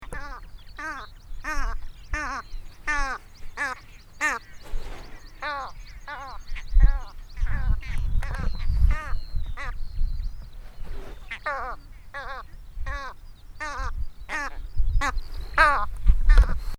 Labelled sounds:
Great Skua (Stercorarius skua)
- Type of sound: call, flight call
- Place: Sandwick, Shetland Islands, Scotland, United Kingdom
- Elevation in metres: 30
- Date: 2019-06-15 10:00
- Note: Calls from birds at breeding colony; also sound of wings during dive